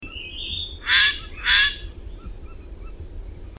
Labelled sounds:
Black-collared Jay (Cyanolyca armillata)
- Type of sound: call
- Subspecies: armillata
- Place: Refugio del Tororoy, above Guayabetal, Cundinamarca, Colombia
- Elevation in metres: 2200
- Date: 2022-04-22 06:07